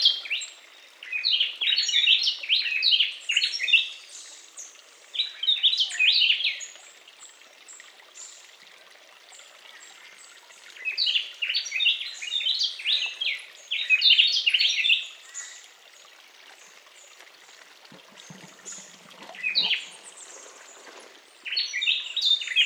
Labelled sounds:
Grey-breasted Wood Wren (Henicorhina leucophrys)
- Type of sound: song